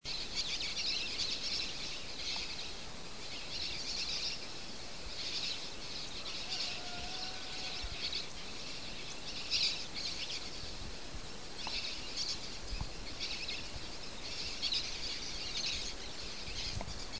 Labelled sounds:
Maroon-bellied Parakeet (Pyrrhura frontalis)
- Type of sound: call
- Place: APA Capivari Monos, São Paulo, SP, Brazil
- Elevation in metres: 760
- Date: 2009-06-04 08:00